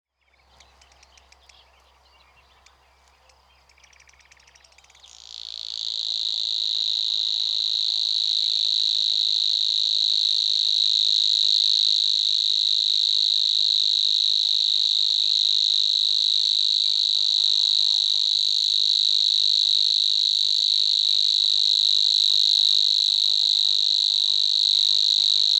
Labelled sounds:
Savi's Warbler (Locustella luscinioides)
- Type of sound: song
- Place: Lyub'yaz', Lyubeshivs'kyi district, Volyn Oblast, Ukraine
- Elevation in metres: 140
- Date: 2023-05-16 17:25
- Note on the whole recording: Same bird as XC856733. High-pass filtered. sd702 + pro mini parabolic (aom5024)